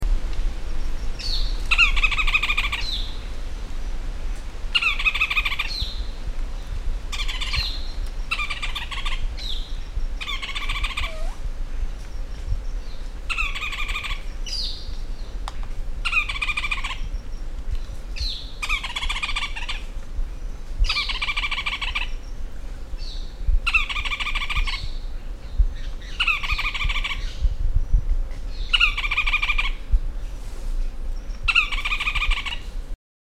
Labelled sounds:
White-eyed Foliage-gleaner (Automolus leucophthalmus)
- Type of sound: song
- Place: Timóteo, Timóteo, Minas Gerais, Brazil
- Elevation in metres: 260
- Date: 2015-09-19 10:00